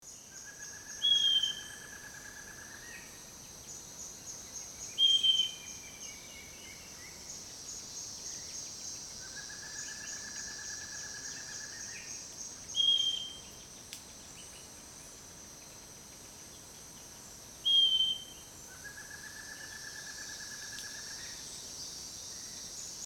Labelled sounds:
Southern Nightingale-Wren (Microcerculus marginatus)
- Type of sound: song
- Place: Pipeline road - begin, Panama
- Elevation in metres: 70
- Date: 2013-04-24 07:15